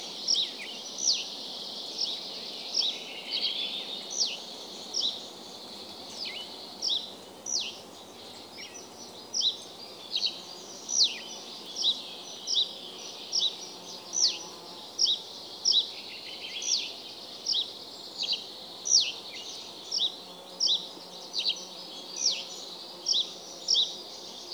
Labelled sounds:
Common Reed Bunting (Emberiza schoeniclus)
- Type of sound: song
- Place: Mirnoye, Turukhansky District, Krasnoyarsk Krai, Russian Federation
- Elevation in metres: 20
- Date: 2017-06-07 17:00